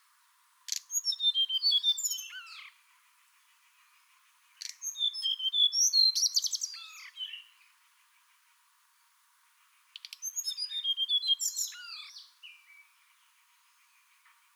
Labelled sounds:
Tickell's Blue Flycatcher (Cyornis tickelliae)